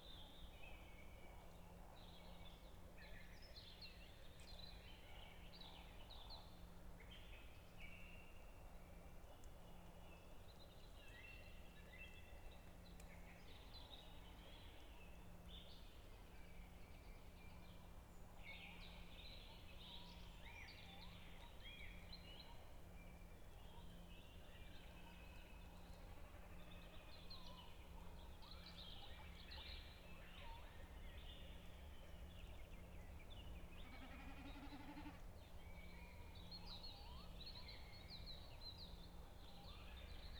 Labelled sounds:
Eurasian Woodcock (Scolopax rusticola)
- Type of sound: song